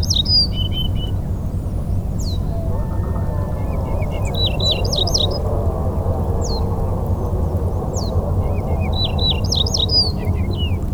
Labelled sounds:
Yellow-breasted Bunting (Emberiza aureola)
- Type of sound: song